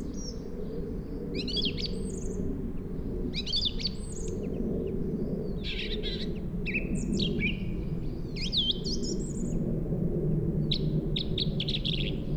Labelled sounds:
Song Thrush (Turdus philomelos)
- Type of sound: song